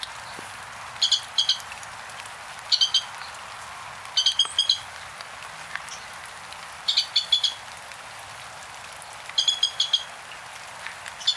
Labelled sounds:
Virginia Rail (Rallus limicola)
- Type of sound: call